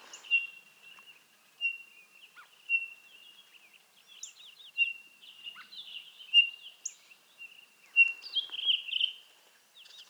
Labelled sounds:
Townsend's Solitaire (Myadestes townsendi)